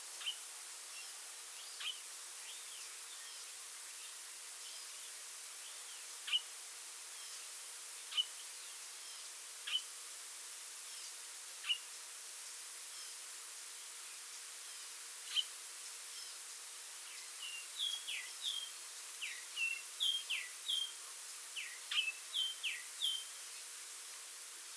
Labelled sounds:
Altamira Oriole (Icterus gularis)